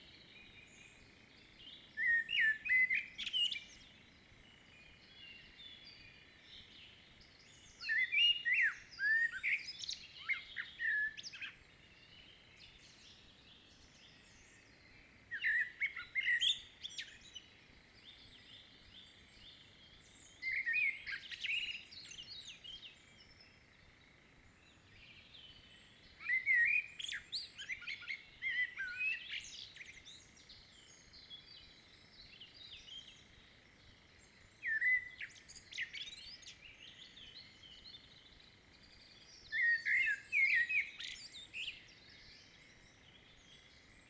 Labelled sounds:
Common Blackbird (Turdus merula)
- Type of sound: song
- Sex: male
- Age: adult
- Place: Gmina Leoncin (near Wilków Polski), Powiat nowodworski, Mazowieckie, Poland
- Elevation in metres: 70
- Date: 2019-07-05 03:45
- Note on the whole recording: Small village with dispersed buildings close to large forest complex. Recorder Zoom H1